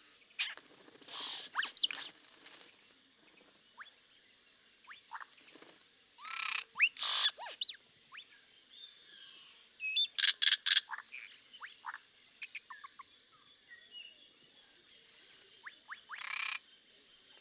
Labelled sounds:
Yellow-rumped Cacique (Cacicus cela)